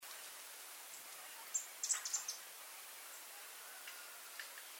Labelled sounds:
White-bellied Tyrannulet (Serpophaga munda)
- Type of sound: call
- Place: Jardin Botanico Santa Cruz, Bolivia
- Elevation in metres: 400
- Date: 2007-06-29 10:00
- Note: Natural calls from a bird about 1m up in low chiquitano deciduous brush